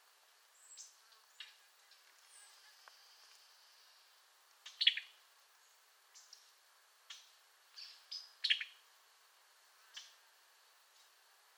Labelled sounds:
Summer Tanager (Piranga rubra)
- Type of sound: call